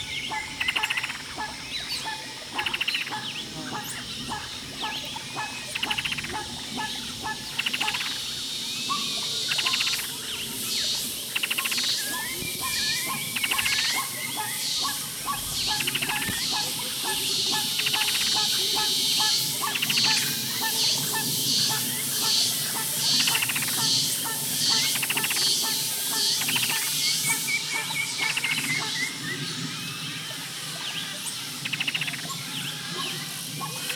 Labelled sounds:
Crested Guan (Penelope purpurascens)
- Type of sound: song